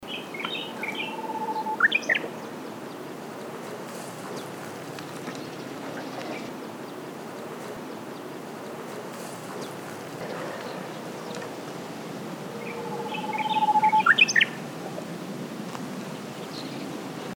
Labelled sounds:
Manchurian Bush Warbler (Horornis canturians)
- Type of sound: song
- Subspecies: borealis
- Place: Nantong, Jiangsu, China
- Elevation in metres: 0
- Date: 2014-05-16 07:06